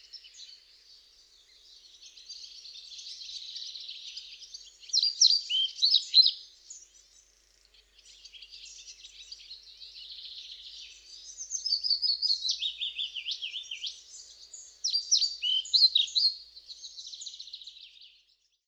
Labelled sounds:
European Pied Flycatcher (Ficedula hypoleuca)
- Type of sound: song